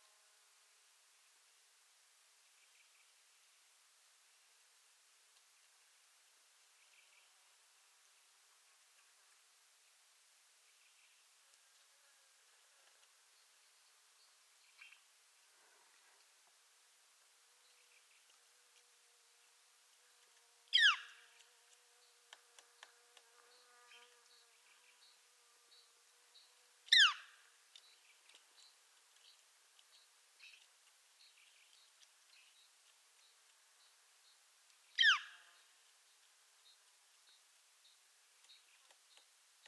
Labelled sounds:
Northern Flicker (Colaptes auratus)
- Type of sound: call